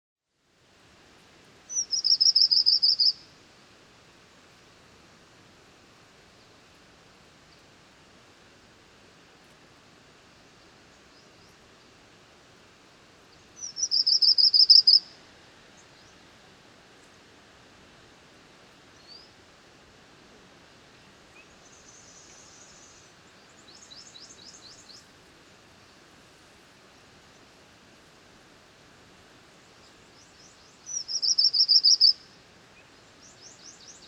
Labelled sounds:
Bar-tailed Treecreeper (Certhia himalayana)